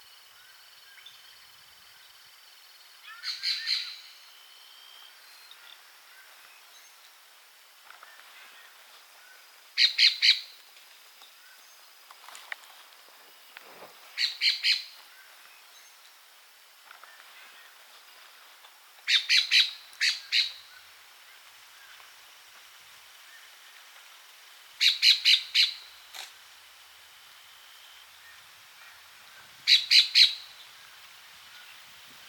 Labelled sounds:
Pale-breasted Thrush (Turdus leucomelas)
- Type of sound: call
- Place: Apolo, Franz Tamayo, Departamento de La Paz, Bolivia
- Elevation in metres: 1600
- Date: 2021-12-08 19:07